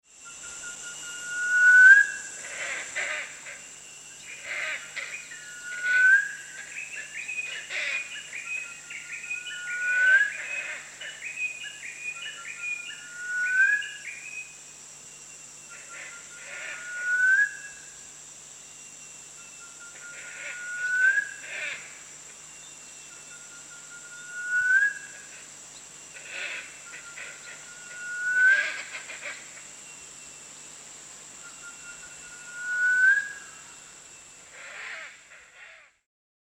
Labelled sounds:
Dark-throated Oriole (Oriolus xanthonotus)
- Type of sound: song
- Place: Danum Valley, Sabah, Borneo, Malaysia
- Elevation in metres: 240